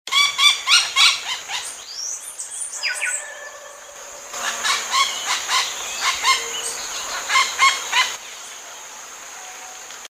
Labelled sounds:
White-eyed Parakeet (Psittacara leucophthalmus)
- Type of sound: call
- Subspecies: leucophthalmus
- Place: Caño Colorado, Monagas, Venezuela
- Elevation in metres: 20
- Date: 2009-03-17